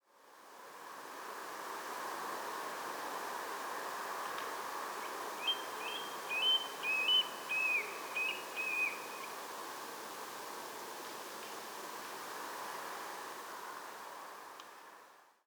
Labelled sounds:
Eurasian Stone-curlew (Burhinus oedicnemus)
- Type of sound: nocturnal flight call
- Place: Hampden Park, East Sussex, United Kingdom
- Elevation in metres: 20
- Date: 2024-03-24 23:30